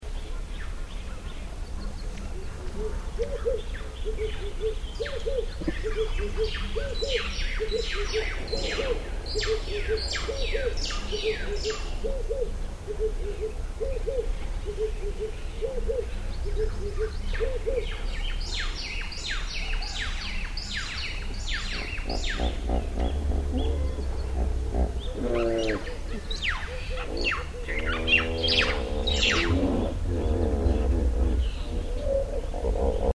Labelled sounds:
White-browed Sparrow-Weaver (Plocepasser mahali)
- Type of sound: call
- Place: South Luangwa National Park Wamilombe, Zambia
- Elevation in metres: 520
- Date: 2007-07-13 07:00
- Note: Hippos calling in background